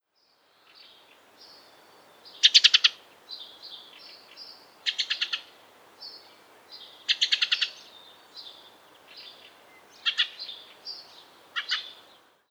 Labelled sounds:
Eurasian Tree Sparrow (Passer montanus)
- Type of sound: call
- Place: Tartu, Tartu City, Tartu maakond, Estonia
- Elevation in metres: 70
- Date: 2021-05-02 07:00